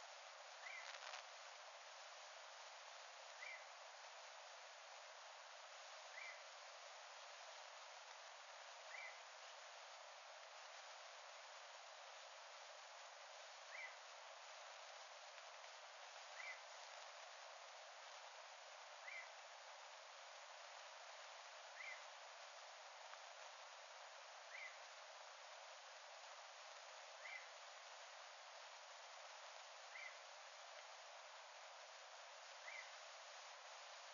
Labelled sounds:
Hooded Tinamou (Nothocercus nigrocapillus)
- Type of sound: song